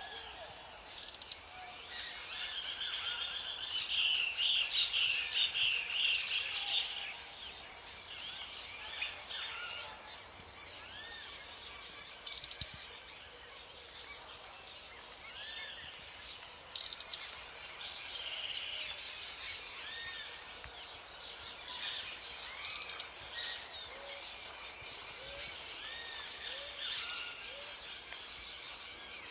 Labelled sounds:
White-crested Tyrannulet (Serpophaga subcristata)
- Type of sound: call